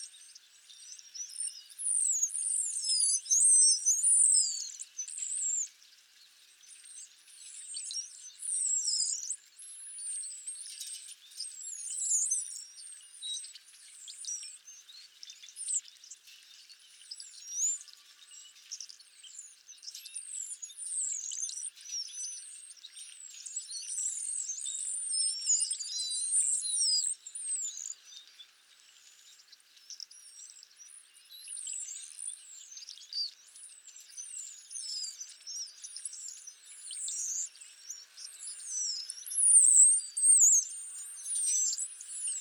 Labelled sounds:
Bronzed Cowbird (Molothrus aeneus)
- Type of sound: song